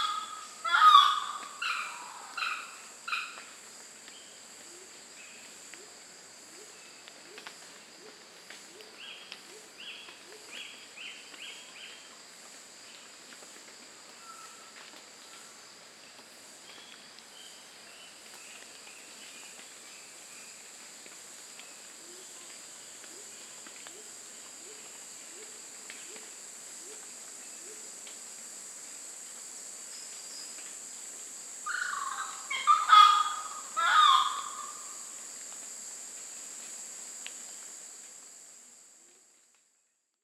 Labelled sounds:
Orange-footed Scrubfowl (Megapodius reinwardt)
- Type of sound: song